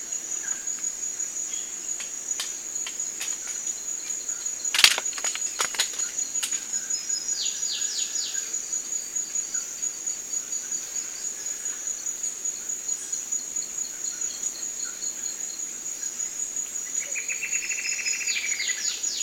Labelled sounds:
Bahia Antwren (Herpsilochmus pileatus)
- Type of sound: song